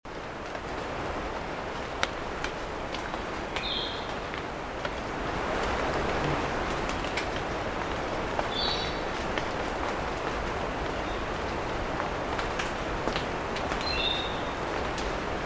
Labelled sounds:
Andean Solitaire (Myadestes ralloides)